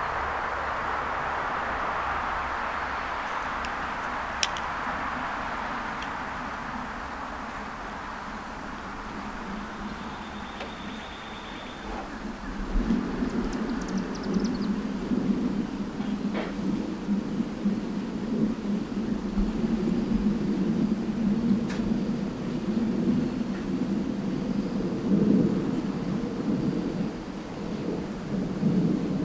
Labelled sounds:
Chimney Swift (Chaetura pelagica)
- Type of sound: flight call